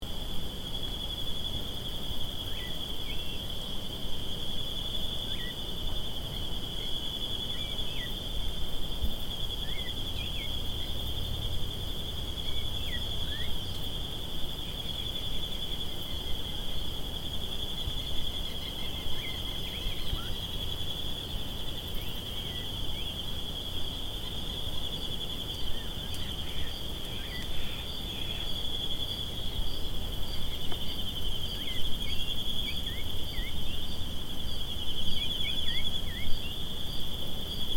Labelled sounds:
Great Thrush (Turdus fuscater)
- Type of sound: call
- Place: Heliconia, Antioquia, Colombia
- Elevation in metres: 1700
- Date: 2017-06-29 06:00
- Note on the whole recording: Same male as XC437629 but three minutes later